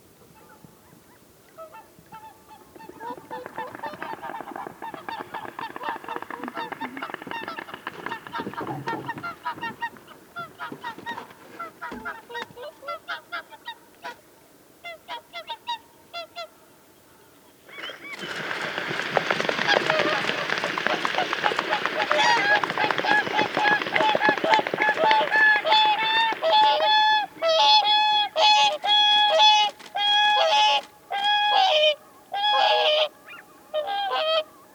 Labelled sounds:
Whooper Swan (Cygnus cygnus)
- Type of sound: call, flight call, song
- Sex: female, male
- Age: adult
- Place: Kvaløyvågen, Tromsø, Troms og Finnmark, Norway
- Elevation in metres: 0
- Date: 2021-04-20 06:30